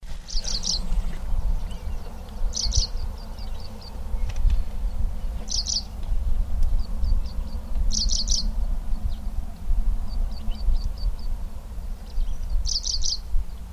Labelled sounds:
African Pipit (Anthus cinnamomeus)
- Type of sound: call
- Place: Graaff-Reinet, Western District, Eastern Cape, South Africa
- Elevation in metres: 800
- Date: 2014-09-07 09:00